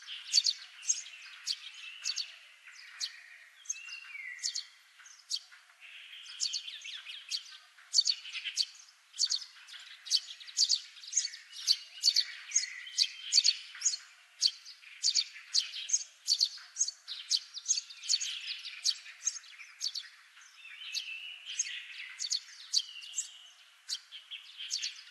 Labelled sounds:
Eurasian Tree Sparrow (Passer montanus)